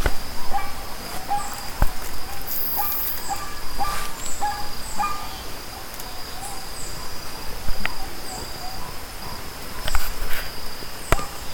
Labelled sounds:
Crested Guan (Penelope purpurascens)
- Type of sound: call